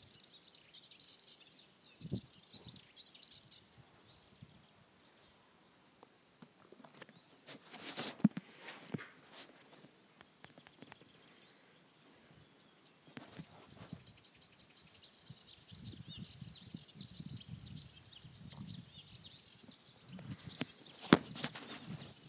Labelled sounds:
Melodious Warbler (Hippolais polyglotta)
- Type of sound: song